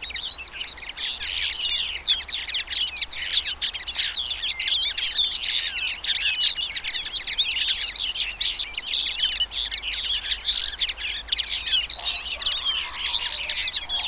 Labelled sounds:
Common Linnet (Linaria cannabina)
- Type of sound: subsong